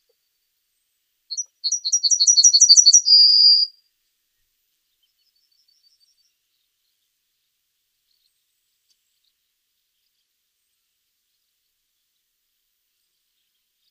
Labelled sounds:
Yellowhammer (Emberiza citrinella)
- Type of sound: song